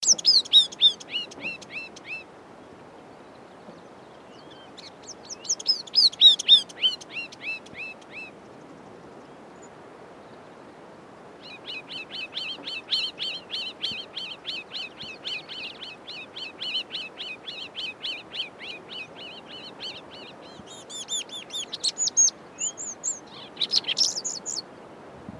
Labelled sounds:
Sabota Lark (Calendulauda sabota)
- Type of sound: imitation, song, mimicry/imitation
- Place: Aberdeen Plain, Western District, Eastern Cape, South Africa
- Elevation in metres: 500
- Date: 2020-02-09 11:30